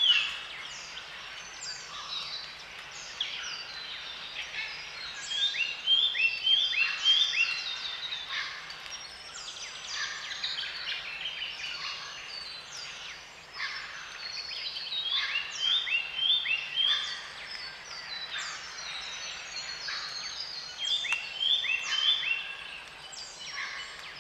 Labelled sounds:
Leaden Flycatcher (Myiagra rubecula)
- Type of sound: song